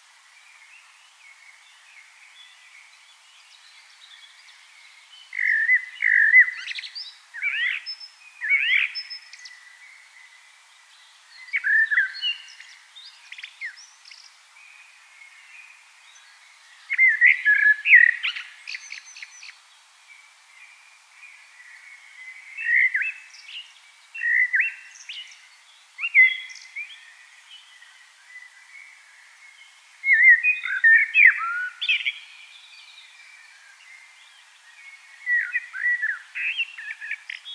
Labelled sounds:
Common Blackbird (Turdus merula)
- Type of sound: song